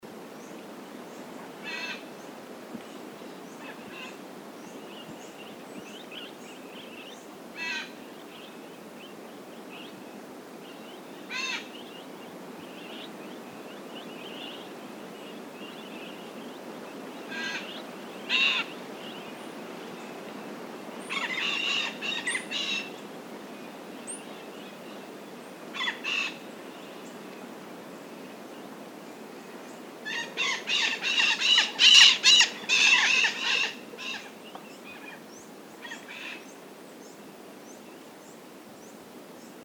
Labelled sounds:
Golden-plumed Parakeet (Leptosittaca branickii)
- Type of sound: call
- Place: Zamora-Chinchipe: Reserva Tapichalaca, Ecuador
- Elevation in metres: 2640
- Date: 2023-11-01 06:10